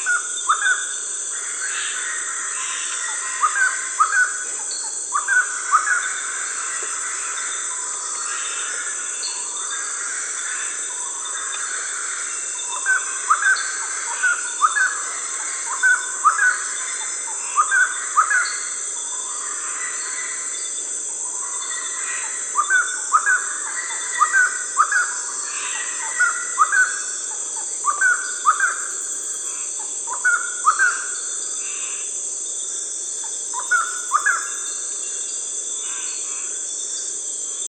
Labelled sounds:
Russet-naped Wood Rail (Aramides albiventris)
- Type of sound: song